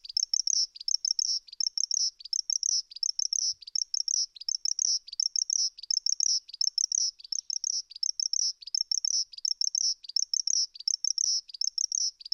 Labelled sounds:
Spotted Bush Warbler (Locustella thoracica)
- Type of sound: song
- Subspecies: przevalskii
- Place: Haidong Shi, Qinghai Sheng, China
- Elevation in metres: 2300
- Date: 1994-06-14 06:00